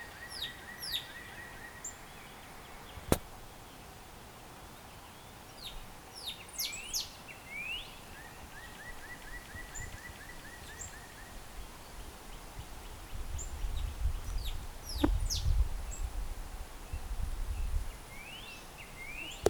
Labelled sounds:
Northern Cardinal (Cardinalis cardinalis)
- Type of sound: song